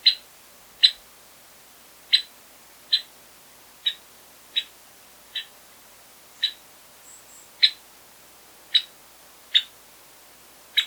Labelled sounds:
Nuttall's Woodpecker (Dryobates nuttallii)
- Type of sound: call
- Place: Bishop, Inyo, California, United States
- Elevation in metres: 1300
- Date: 2020-08-18 12:00